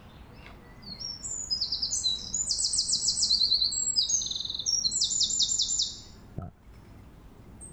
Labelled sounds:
Eurasian Wren (Troglodytes troglodytes)
- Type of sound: song
- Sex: male
- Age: adult
- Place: Cuenca de Pamplona (near Pamplona), Navarra, Navarra, Spain
- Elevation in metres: 440
- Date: 2021-05-16 10:00
- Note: Urban park. Warm and cloudy weather